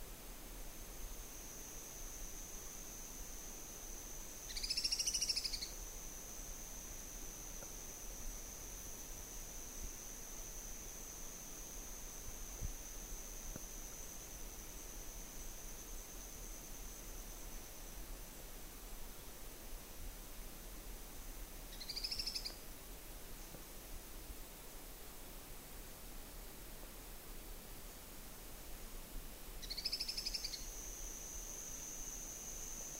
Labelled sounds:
Gold-ringed Tanager (Bangsia aureocincta)